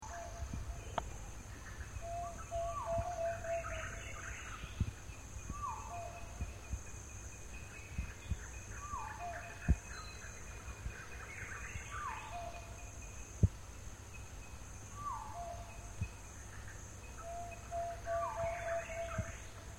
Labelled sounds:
Yellow-spotted Barbet (Buccanodon duchaillui)
- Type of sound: song
- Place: Gola Forest, Sierra Leone
- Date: 2006-12-13